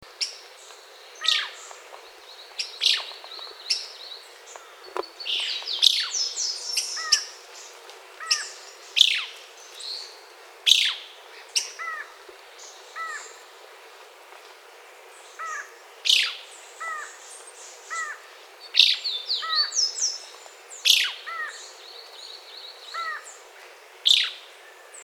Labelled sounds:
Scalloped Woodcreeper (Lepidocolaptes falcinellus)
- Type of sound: call
- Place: Campos do Jordão, São Paulo, Brazil
- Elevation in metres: 1500
- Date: 2012-01-03 09:00